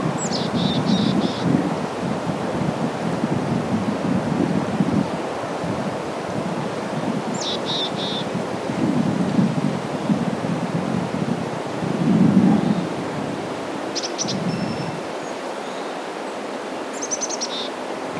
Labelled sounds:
Mountain Chickadee (Poecile gambeli)
- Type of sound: call
- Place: South Fork Trailhead, San Bernardino Mountains, San Bernardino County, California, United States
- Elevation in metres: 2100
- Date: 2019-08-03 12:20
- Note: Recorded in an area with white fir, Jeffrey pine, black oak, and incense cedar. Near a small brook. Equipment: Sony PCM-M10 and a Sennheiser ME67. Edits: trimmed and normalized to -3 dB